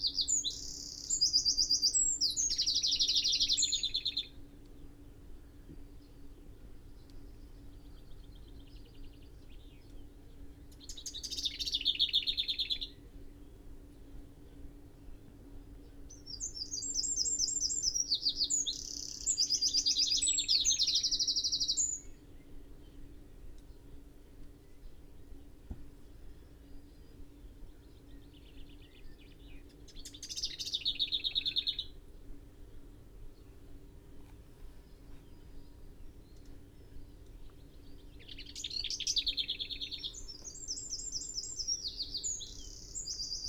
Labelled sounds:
Lesser Whitethroat (Curruca curruca)
- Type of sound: song
- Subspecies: curruca
- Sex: male
- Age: adult
- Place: Ryedale District (near Helperthorpe), North Yorkshire, England, United Kingdom
- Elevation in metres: 90
- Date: 2022-05-28 06:31